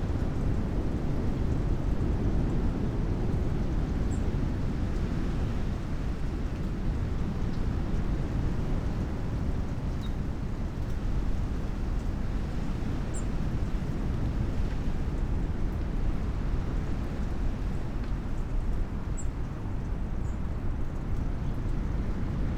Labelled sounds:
Eurasian Tree Sparrow (Passer montanus)